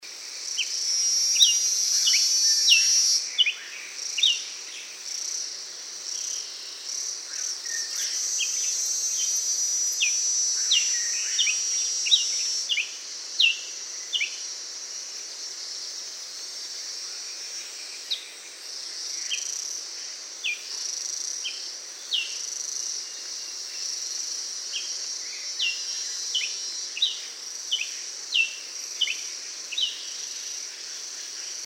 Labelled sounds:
Ruby-crowned Tanager (Tachyphonus coronatus)
- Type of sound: song
- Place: Itatiaia National Park. Rio Maromba trail, Brazil
- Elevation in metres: 2400
- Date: 2008-11-15 06:35